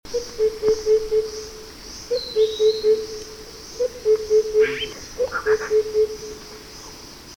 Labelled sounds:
Himalayan Cuckoo (Cuculus saturatus)
- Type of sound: song
- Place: pangot uttarakhand, India
- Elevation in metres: 2000
- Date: 2012-05-22